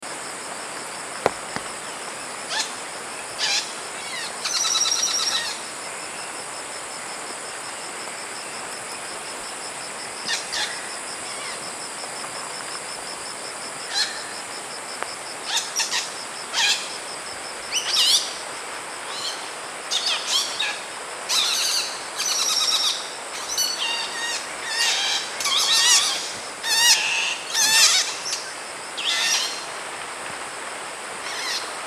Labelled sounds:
Mindoro Racket-tail (Prioniturus mindorensis)
- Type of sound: call
- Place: Sablayan Penal Colony, Mindoro, Philippines
- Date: 2001-01-08
- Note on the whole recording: 4-5 birds, calling from tree